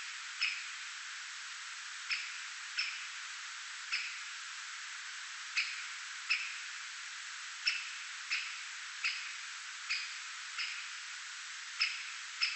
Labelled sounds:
Great Spotted Woodpecker (Dendrocopos major)
- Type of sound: call